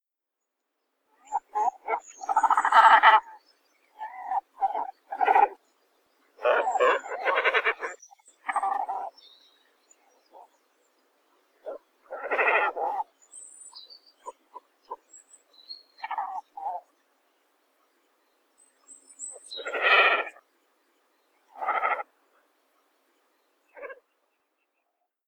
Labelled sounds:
Great Cormorant (Phalacrocorax carbo)
- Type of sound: call
- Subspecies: sinensis
- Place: Heisinger Bogen, Essen, Nordrhein-Westfalen, Germany
- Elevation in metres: 60
- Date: 2016-09-25 19:35